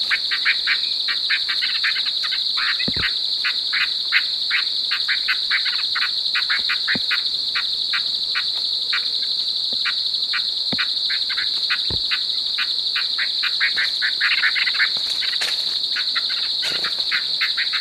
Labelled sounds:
Tanzanian Illadopsis (Illadopsis distans)
- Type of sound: call